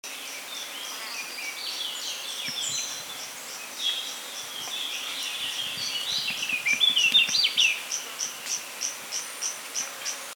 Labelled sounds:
Pemba White-eye (Zosterops vaughani)
- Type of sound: song
- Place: Ngezi Forest, Pemba, Tanzania
- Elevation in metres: 30
- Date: 2017-10-19 15:41